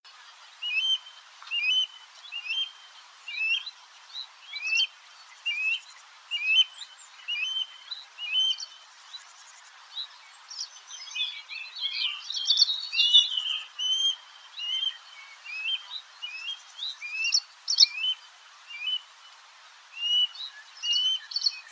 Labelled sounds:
Western Osprey (Pandion haliaetus)
- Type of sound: call
- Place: Nordwestmecklenburg (near Bobitz), Mecklenburg-Vorpommern, Germany
- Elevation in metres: 60
- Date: 2023-07-09 11:00
- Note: calling while sailing around, later on another Pandion is appearing, probably begging calls